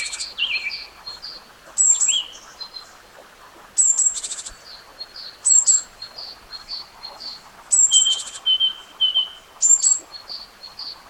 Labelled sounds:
Great Tit (Parus major)
- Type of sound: call